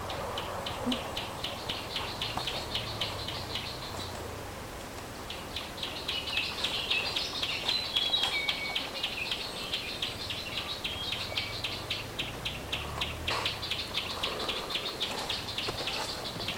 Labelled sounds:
Yellow-breasted Apalis (Apalis flavida)
- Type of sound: call
- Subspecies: caniceps
- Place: Mognori, West Gonja, Northern Region, Ghana
- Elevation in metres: 140
- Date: 2019-04-02 09:30
- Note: Calling from light woodland near the river